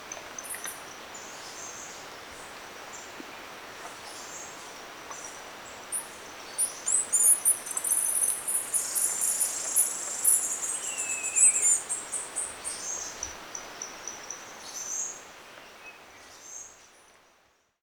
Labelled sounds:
Glistening-green Tanager (Chlorochrysa phoenicotis)
- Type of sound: song